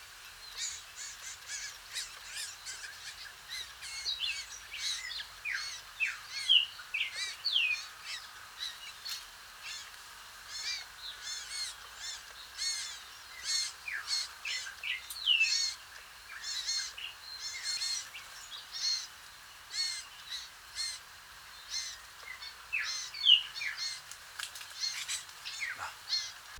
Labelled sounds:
Slaty Vireo (Vireo brevipennis)
- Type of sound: begging call, hatchling or nestling
- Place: Monte Alban, Oaxaca, Mexico
- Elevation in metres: 1900
- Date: 2022-07-15 11:53